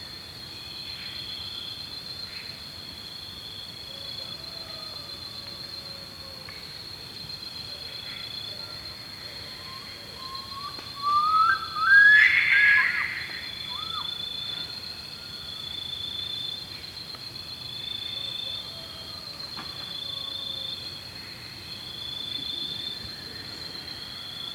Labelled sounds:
Band-tailed Guan (Penelope argyrotis)
- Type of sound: song